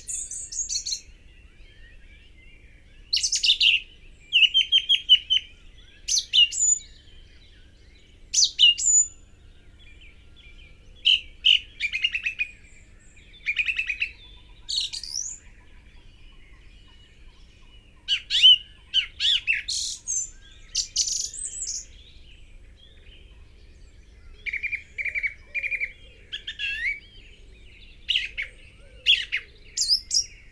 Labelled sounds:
Song Thrush (Turdus philomelos)
- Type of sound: song